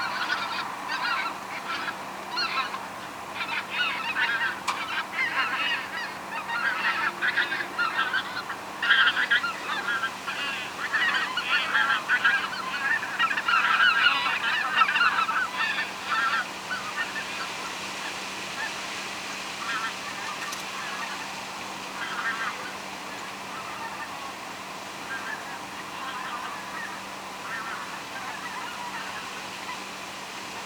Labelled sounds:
Greater White-fronted Goose (Anser albifrons)
- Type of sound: nocturnal flight call